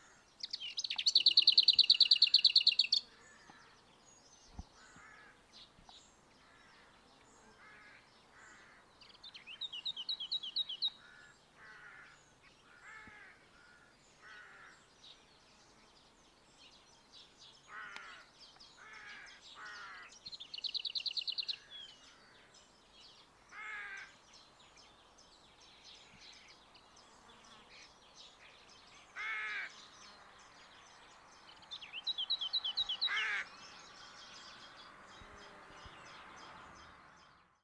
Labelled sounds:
Lesser Whitethroat (Curruca curruca)
- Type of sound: song